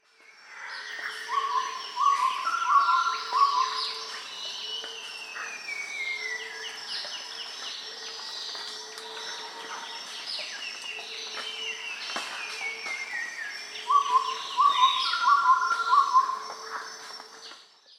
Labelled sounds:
Chestnut-rumped Babbler (Stachyris maculata)
- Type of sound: song
- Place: near Borneo Rainforest Lodge, Danum Valley, Sabah, Malaysia
- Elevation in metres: 180
- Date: 2015-07-22 10:00